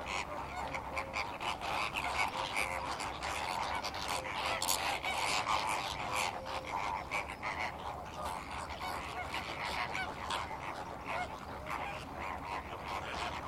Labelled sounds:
Greater Flamingo (Phoenicopterus roseus)
- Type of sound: call